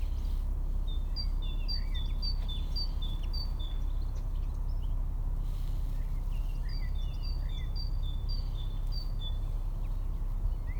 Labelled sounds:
Great Tit (Parus major)
- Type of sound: song
- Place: Älta, Nacka Municipality, Stockholms län, Sweden
- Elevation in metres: 60
- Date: 2016-04-05 17:50
- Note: Recorded by Jonas Räf using the ChirpOMatic (Kvitteromat) iPhone app